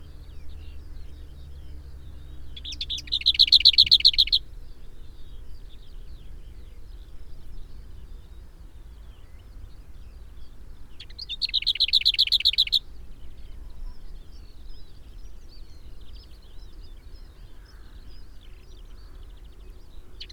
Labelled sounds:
Lesser Whitethroat (Curruca curruca)
- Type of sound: song
- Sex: male
- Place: Ryedale District (near Helperthorpe), North Yorkshire, England, United Kingdom
- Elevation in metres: 80
- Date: 2013-05-05 08:39